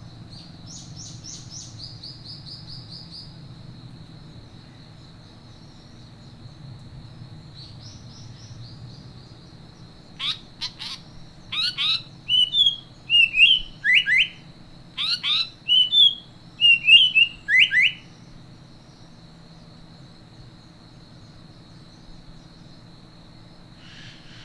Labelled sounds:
Japanese Paradise Flycatcher (Terpsiphone atrocaudata)
- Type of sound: song